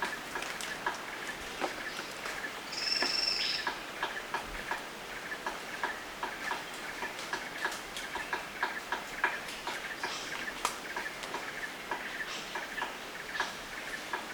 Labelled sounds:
White-browed Piculet (Sasia ochracea)